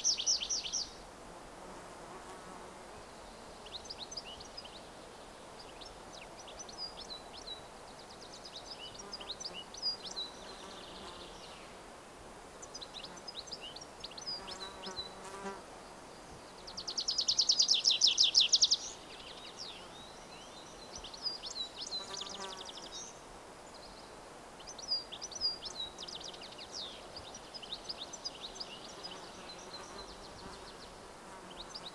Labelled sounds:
Tree Pipit (Anthus trivialis)
- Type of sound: song